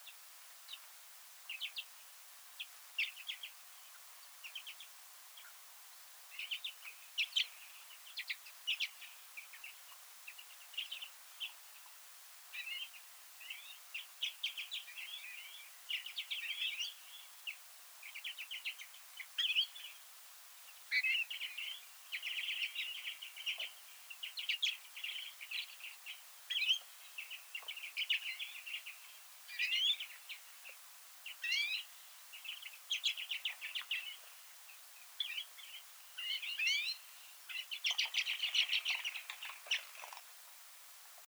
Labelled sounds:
Common Redpoll (Acanthis flammea)
- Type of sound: call